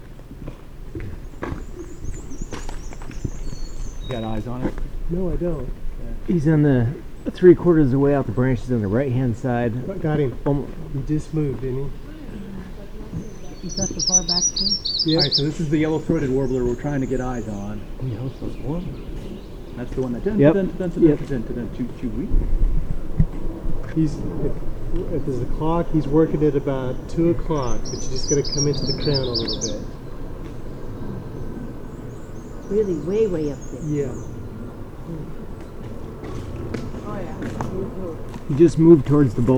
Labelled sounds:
Yellow-throated Warbler (Setophaga dominica)
- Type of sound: song